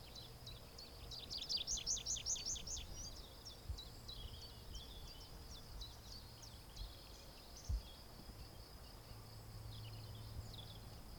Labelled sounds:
Tree Pipit (Anthus trivialis)
- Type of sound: song
- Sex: male
- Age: adult
- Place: Arrondissement de Quimper (near Scaër), Finistere, Brittany, France
- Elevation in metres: 200
- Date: 2022-04-30 16:09